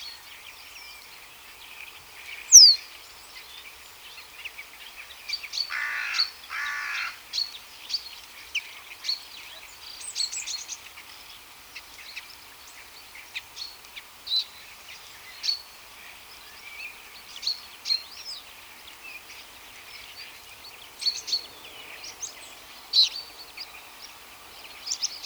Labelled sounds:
Common Reed Bunting (Emberiza schoeniclus)
- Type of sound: flight call